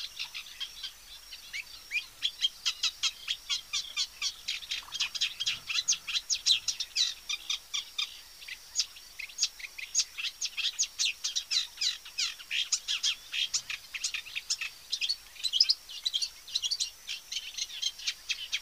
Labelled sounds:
African Reed Warbler (Acrocephalus baeticatus)
- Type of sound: song